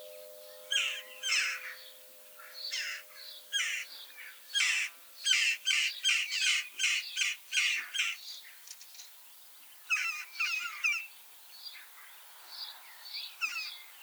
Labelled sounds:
Western Jackdaw (Coloeus monedula)